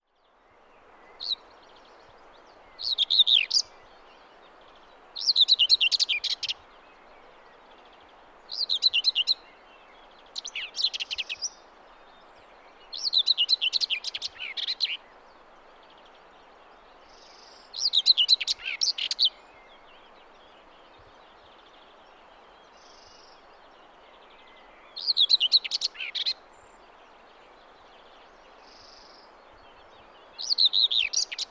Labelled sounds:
Common Whitethroat (Curruca communis)
- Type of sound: call, song
- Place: Villablino, León, Castile and León, Spain
- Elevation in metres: 1000
- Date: 2023-05-15 07:35